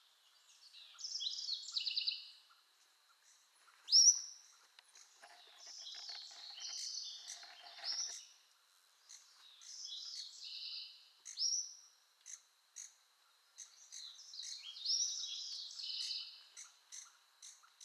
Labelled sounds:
Cordilleran Flycatcher (Empidonax occidentalis)
- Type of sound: call